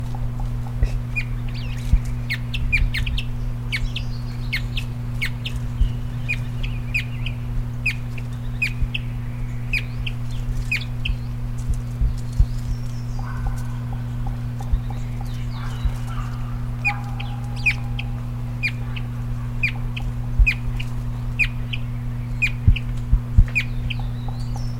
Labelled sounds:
Marsh Antwren (Formicivora acutirostris)
- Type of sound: call
- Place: Sao Jose dos Campos, state of Sao Paulo, Brazil
- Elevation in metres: 700
- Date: 2010-08-21 07:00